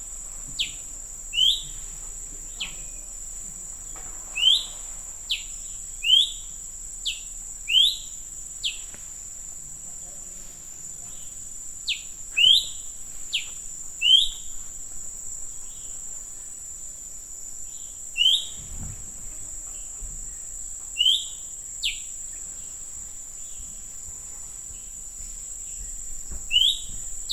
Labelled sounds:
Horsfield's Babbler (Malacocincla sepiaria)
- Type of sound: call